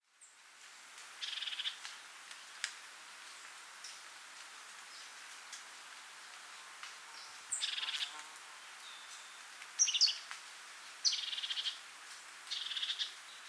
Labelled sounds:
African Blue Tit (Cyanistes teneriffae)
- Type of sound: song
- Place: Tenerife (near Erjos), Santa Cruz de Tenerife, Canarias, Spain
- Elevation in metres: 1000
- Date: 2019-11-08 11:00